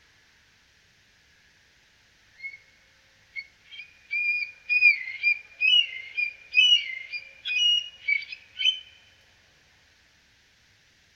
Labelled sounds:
Eurasian Stone-curlew (Burhinus oedicnemus)
- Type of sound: call
- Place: Barásoain, Navarra, Navarra, Spain
- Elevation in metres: 550
- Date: 2020-03-24 03:30